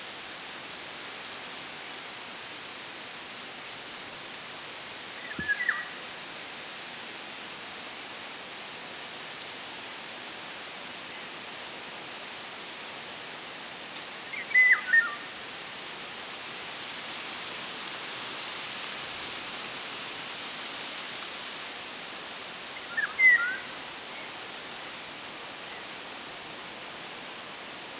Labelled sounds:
Eurasian Golden Oriole (Oriolus oriolus)
- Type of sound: song
- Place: Conceição de Tavira, Tavira, Faro, Portugal
- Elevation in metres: 40
- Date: 2019-05-10 17:12